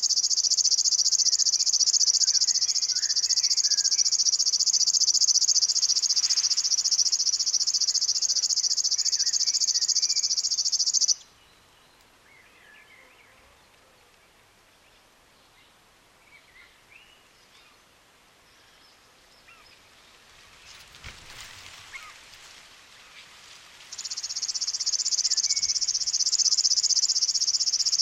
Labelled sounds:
River Warbler (Locustella fluviatilis)
- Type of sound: song